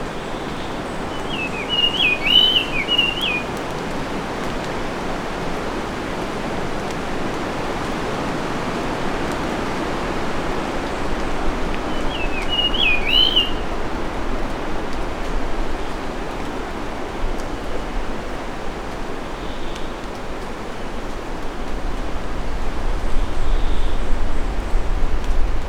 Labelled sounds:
Forest Rock Thrush (Monticola sharpei)
- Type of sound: song